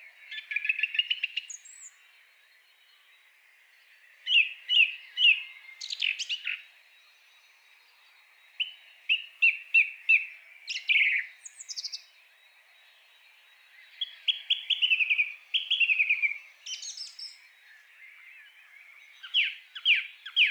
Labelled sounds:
Song Thrush (Turdus philomelos)
- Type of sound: song